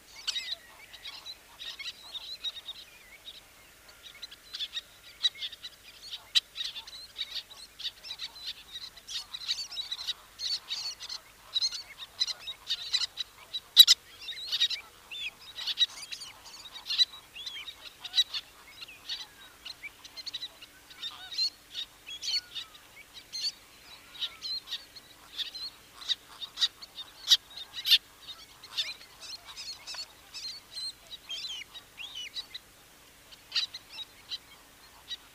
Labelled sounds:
Little Tern (Sternula albifrons)